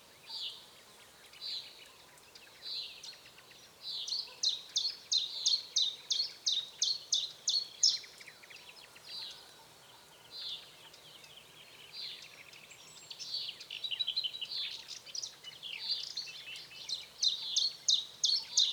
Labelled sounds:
Common Chiffchaff (Phylloscopus collybita)
- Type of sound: song